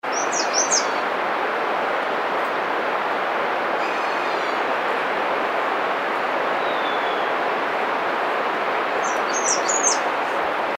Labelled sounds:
Ashy-throated Warbler (Phylloscopus maculipennis)
- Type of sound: call
- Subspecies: maculipennis
- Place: Jigme Dorji National Park, Tashitang, Bhutan
- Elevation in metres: 1700
- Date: 2012-11-05 10:00
- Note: As with a lot of recordings from Bhutan there is a river in the background